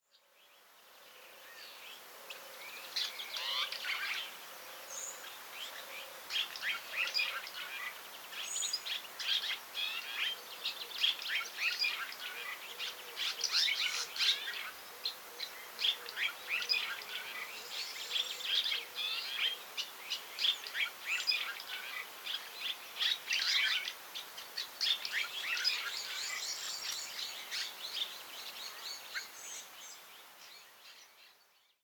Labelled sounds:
Red-rumped Swallow (Cecropis daurica)
- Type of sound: song
- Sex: male
- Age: adult
- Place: Valle del Guadiato (near Villaviciosa de Córdoba), Córdoba, Andalucía, Spain
- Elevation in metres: 320
- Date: 2022-05-26
- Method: in the hand